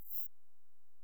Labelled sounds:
Albarracin Mountain Bush-cricket (Antaxius kraussii)
- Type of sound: calling song
- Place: Andalusia, Arroyo de Zumeta, W Santiago de la Espada, PN de Sierras de Cazorla Segura y las Villas, Spain
- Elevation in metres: 1421
- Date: 2017-07-14 03:48